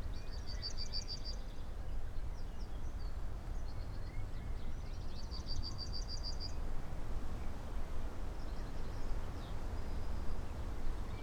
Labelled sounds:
Common Chiffchaff (Phylloscopus collybita)